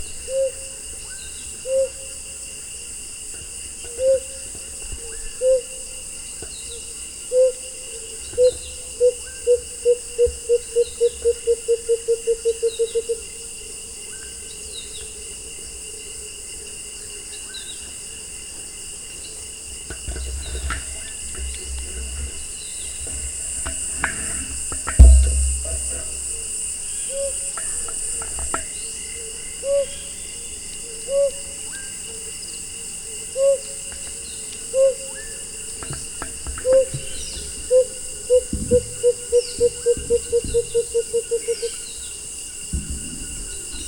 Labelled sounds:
Blue-headed Wood Dove (Turtur brehmeri)
- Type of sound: song
- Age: adult
- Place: Odumase Abrafo, Twifo, Central, Ghana
- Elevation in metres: 200
- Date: 2001-01-17 10:00
- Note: No modification. Along the canopy boardwalk in the Kakum NP. Same bird as on XC714180